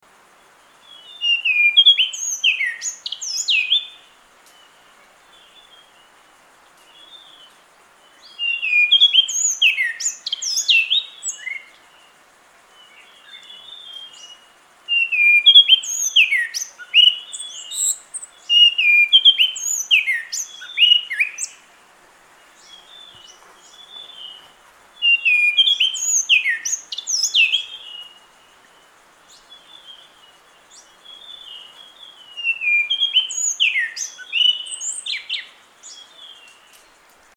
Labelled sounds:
Orange Ground Thrush (Geokichla gurneyi)
- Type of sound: song
- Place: Madzeka Hut, Mt. Mulanje, Southern Region, Malawi
- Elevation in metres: 1800
- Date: 2023-10-01